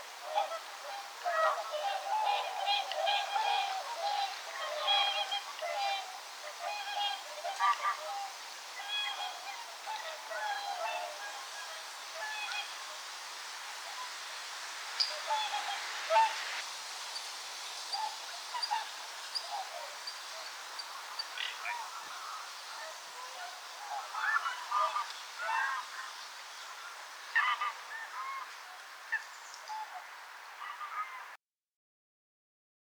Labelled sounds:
Whooper Swan (Cygnus cygnus)